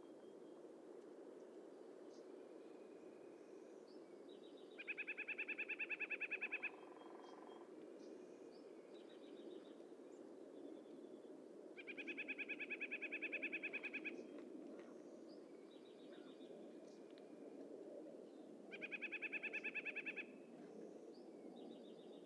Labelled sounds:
White-breasted Nuthatch (Sitta carolinensis)